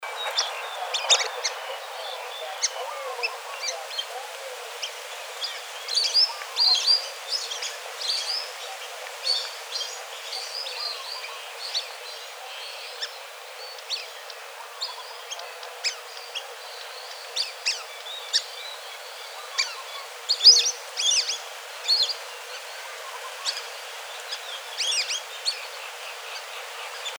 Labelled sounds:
Lesser Whistling Duck (Dendrocygna javanica)
- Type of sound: flight call
- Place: Ang Trapeang Thmaw, Cambodia
- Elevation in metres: 20
- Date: 2013-03-14 13:50